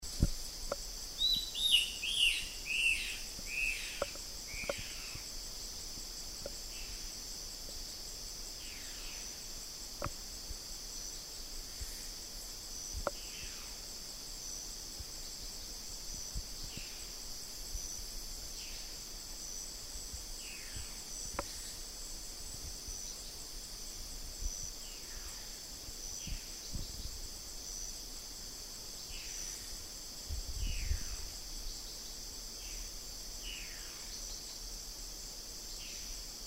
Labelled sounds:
Reddish-winged Bare-eye (Phlegopsis erythroptera)
- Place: Palmari lodge. Río Yavari., Brazil
- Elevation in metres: 200
- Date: 2010-11-05 9:00